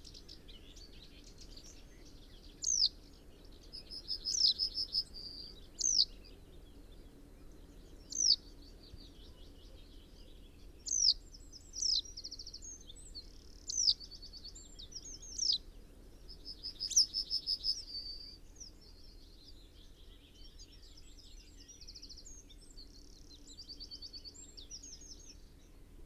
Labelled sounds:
Western Yellow Wagtail (Motacilla flava)